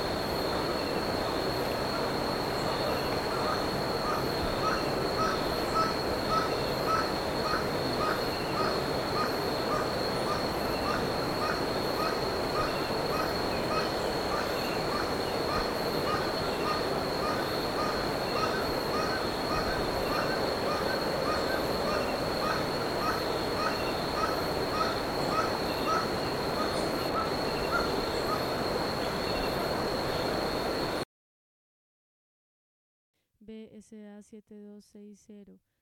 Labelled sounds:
Crimson-rumped Toucanet (Aulacorhynchus haematopygus)